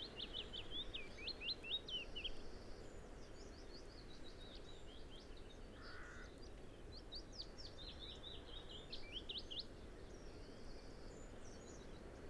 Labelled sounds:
Willow Warbler (Phylloscopus trochilus)
- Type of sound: song